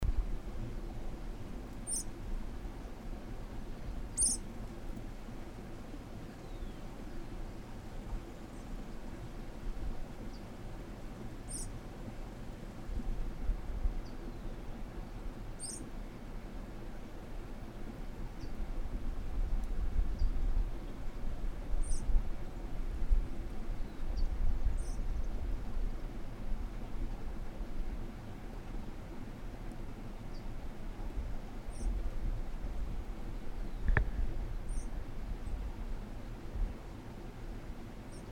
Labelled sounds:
Great Thrush (Turdus fuscater)
- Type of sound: call
- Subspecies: cacozelus
- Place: Laguna #3, Complejo de Lagunas de Sevilla, Sierra Nevada de Santa Marta, Ciénaga, Magdalena, Colombia
- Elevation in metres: 3778
- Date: 2015-12-13 11:00